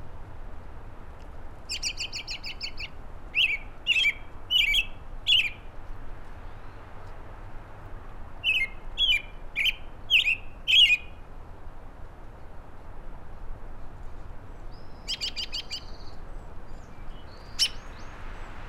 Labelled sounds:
American Robin (Turdus migratorius)